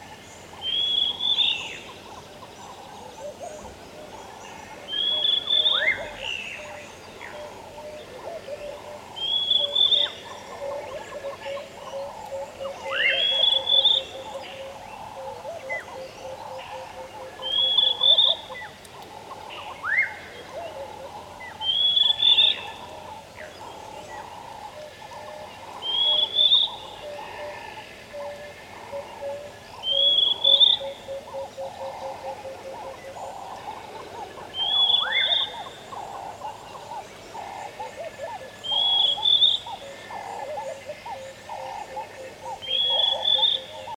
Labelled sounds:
Grey Tit-Flycatcher (Myioparus plumbeus)
- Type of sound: call